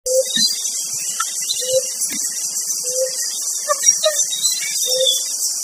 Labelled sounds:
Blue Ground Dove (Claravis pretiosa)
- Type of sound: call, song
- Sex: male
- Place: Nerópolis, Goiás-Fundação Paulo de Tarso, Brazil
- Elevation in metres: 850
- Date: 2018-02-25 08:11